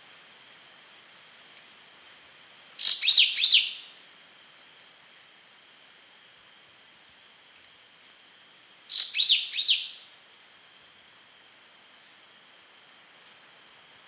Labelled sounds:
Yellow-green Grosbeak (Caryothraustes canadensis)